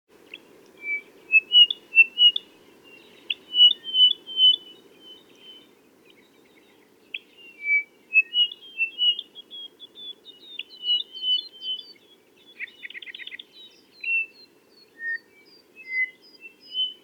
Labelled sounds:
Tawny-crowned Honeyeater (Gliciphila melanops)
- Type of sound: song
- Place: Strahan, Tas, Australia
- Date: 2012-01-06 05:05